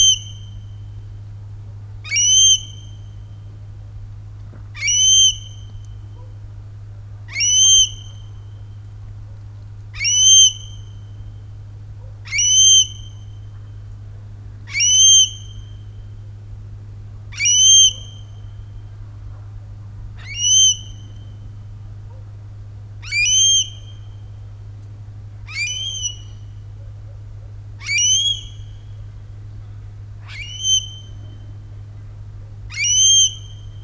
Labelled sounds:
Eurasian Stone-curlew (Burhinus oedicnemus)
- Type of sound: call